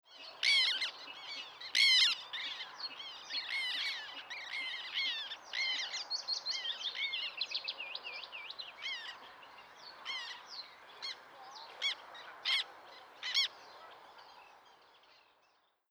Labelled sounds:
Black Tern (Chlidonias niger)
- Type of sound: call
- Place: Herculesdammarna, Kristianstad Skåne län, Sweden
- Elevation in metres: 0
- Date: 2018-05-10 12:01